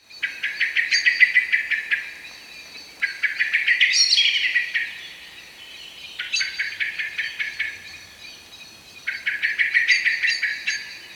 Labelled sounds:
Common Blackbird (Turdus merula)
- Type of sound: call
- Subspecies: merula
- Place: Sierra de las Nieves (near Ojén), Málaga, Andalusia, Spain
- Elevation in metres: 850
- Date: 2014-06-09 20:00